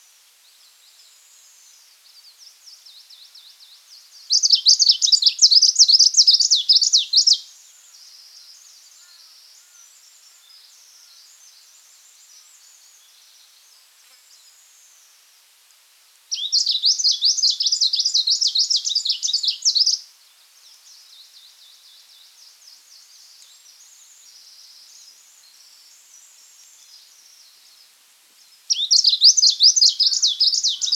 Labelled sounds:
Two-barred Warbler (Phylloscopus plumbeitarsus)
- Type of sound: song